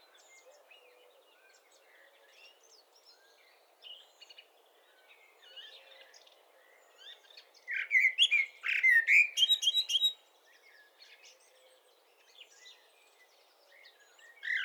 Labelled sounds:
Common Blackbird (Turdus merula)